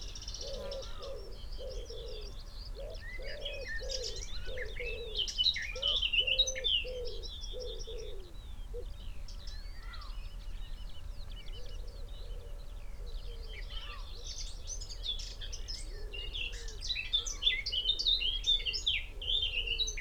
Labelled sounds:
Eurasian Blackcap (Sylvia atricapilla)
- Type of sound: song